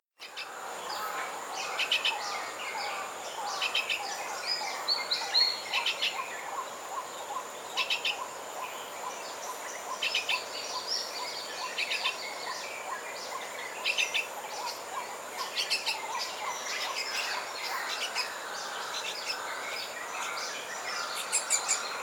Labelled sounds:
Yellow-vented Bulbul (Pycnonotus goiavier)
- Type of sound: call
- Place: Satay by the Bay, Singapore
- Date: 2019-04-02 06:53
- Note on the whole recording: Juvenile calling throughout, with adult caling once around 0:58 sec